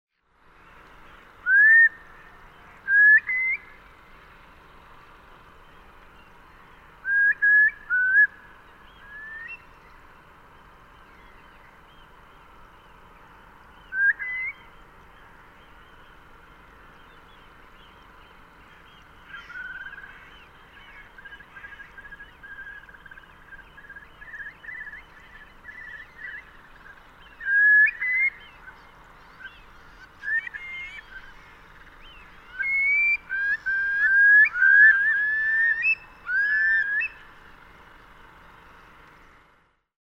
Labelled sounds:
Eurasian Curlew (Numenius arquata)
- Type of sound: call
- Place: Nieuwpoort, West Flanders, Flanders, Belgium
- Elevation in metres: 10
- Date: 2021-03-02 07:20